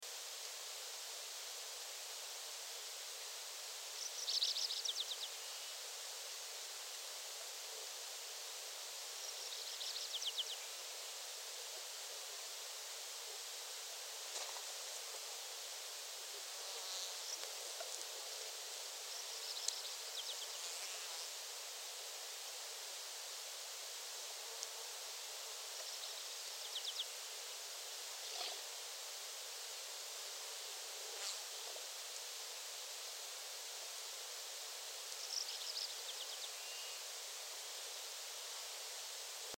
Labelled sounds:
Ochre-breasted Pipit (Anthus nattereri)
- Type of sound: song
- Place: Bom Jardim da Serra, Santa Catarina, Brazil
- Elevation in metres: 1440
- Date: 2009-11-24 09:00